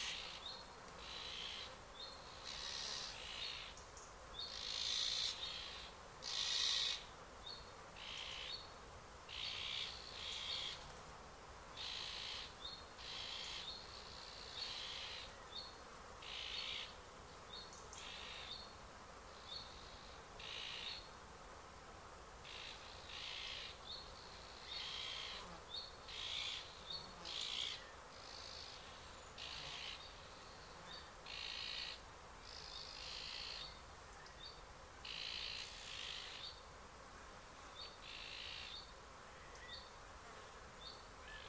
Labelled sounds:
Iberian Magpie (Cyanopica cooki)
- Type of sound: call